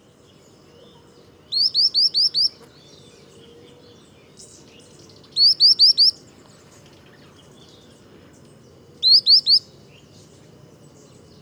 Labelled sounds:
White-lored Tyrannulet (Ornithion inerme)
- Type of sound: song
- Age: adult
- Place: Waqanki Lodge, Peru
- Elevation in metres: 1000
- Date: 2022-11-13 09:30